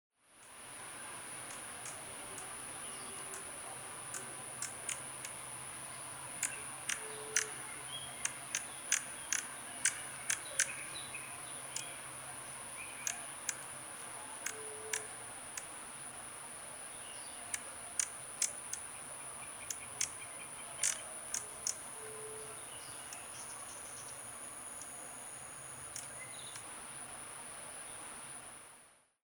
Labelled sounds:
Buff-bellied Hummingbird (Amazilia yucatanensis)
- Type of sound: flight call
- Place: Sabal Palm Sanctuary, Cameron, Texas, United States
- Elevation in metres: 10
- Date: 2011-06-24 16:27